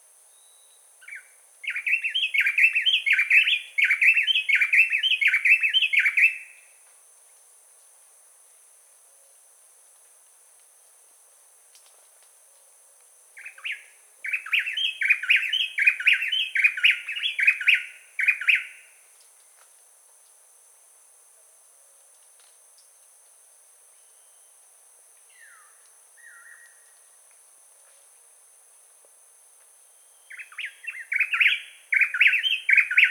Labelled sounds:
Grey Wren (Cantorchilus griseus)
- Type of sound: song